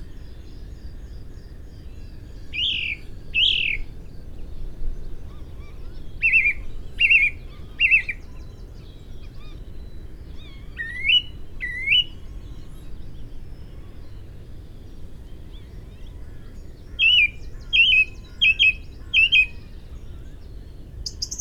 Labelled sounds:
Song Thrush (Turdus philomelos)
- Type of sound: song